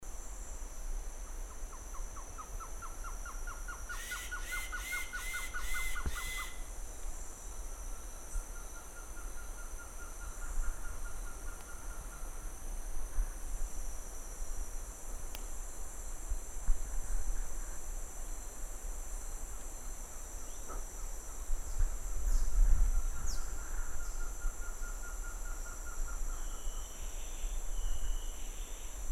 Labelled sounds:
White-throated Woodpecker (Piculus leucolaemus)
- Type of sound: song
- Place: Nuevo Mundo, Resguardo Indígena Jardín de la Sierra, Orito, Putumayo, Colombia
- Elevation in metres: 830
- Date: 2016-05-21 12:30